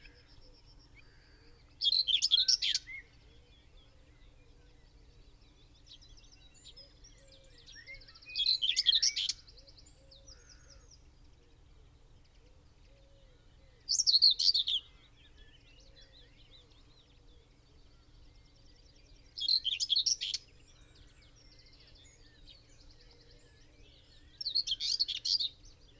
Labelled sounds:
Common Whitethroat (Curruca communis)
- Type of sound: song
- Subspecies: communis
- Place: Ryedale District, (near Helperthorpe), North Yorkshire, England, United Kingdom
- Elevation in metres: 80
- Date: 2019-06-14 04:57